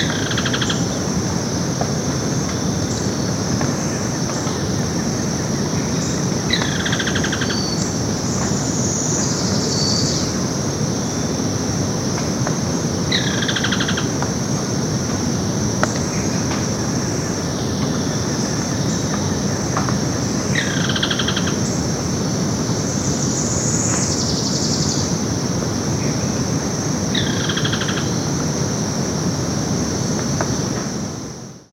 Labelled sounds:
Collared Trogon (Trogon collaris)
- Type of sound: call